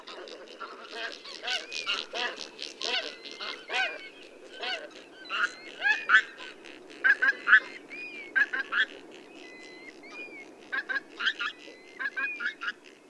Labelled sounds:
Pink-footed Goose (Anser brachyrhynchus)
- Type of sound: call
- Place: Moedrudalur, Iceland
- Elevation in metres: 570
- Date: 2015-07-02
- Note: AD